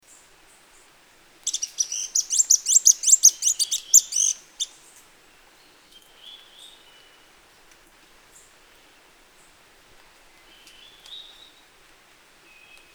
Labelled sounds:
Orange-crested Flycatcher (Myiophobus phoenicomitra)
- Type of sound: call, song
- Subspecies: phoenicomitra
- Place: Puerto Minero, Zamora-Chinchipe, Ecuador
- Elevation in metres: 1400
- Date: 2012-04-07 07:30